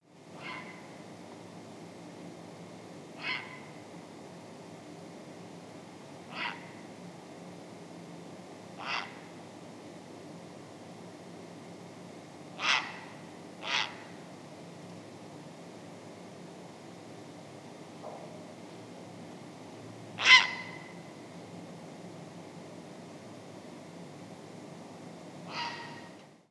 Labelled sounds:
Grey Heron (Ardea cinerea)
- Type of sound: nocturnal flight call
- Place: Cordes-sur-Ciel, Tarn, Occitanie, France
- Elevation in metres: 280
- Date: 2021-03-24 01:50
- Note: High-pass filtered (500Hz, 6dB). d100 + pro mini parabolic